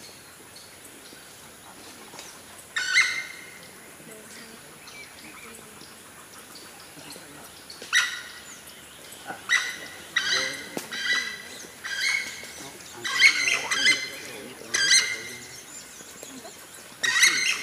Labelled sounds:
Northern Screamer (Chauna chavaria)
- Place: Charca de Guarinocito, La Dorada, Caldas, Colombia
- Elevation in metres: 180
- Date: 2023-04-11 11:40
- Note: Al menos 12 individuos perchados en la copa de árboles rodeados por potreros y bosque secundario, cerca del agua. Las vocalizaciones (¿de alarma?) de las aves al final de la grabación son de individuos volando. XC793440 es una grabación del mismo grupo en el mismo sitio 6 minutos antes